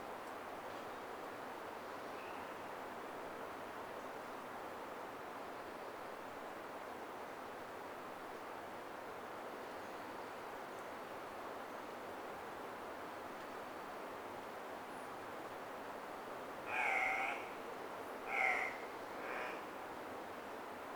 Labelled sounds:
Andean Cock-of-the-rock (Rupicola peruvianus)
- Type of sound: song